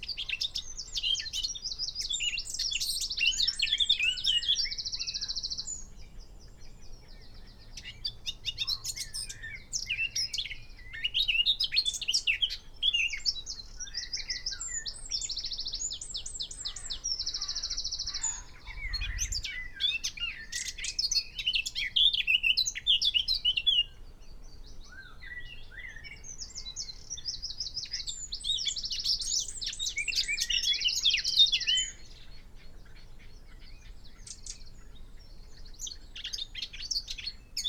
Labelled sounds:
Eurasian Blackcap (Sylvia atricapilla)
- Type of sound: song